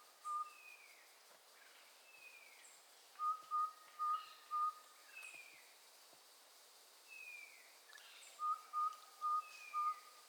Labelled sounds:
Subtropical Pygmy Owl (Glaucidium parkeri)
- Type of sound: song